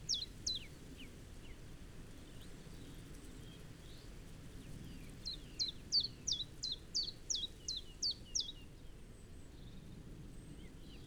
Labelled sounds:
Common Chiffchaff (Phylloscopus collybita)
- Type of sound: song